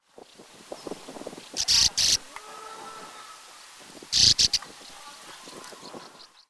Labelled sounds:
Pale Martin (Riparia diluta)
- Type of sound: call
- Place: Tunkinskiy rayon, Buryatiya Republits, Russian Federation
- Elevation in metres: 700
- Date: 2008-06-08 13:00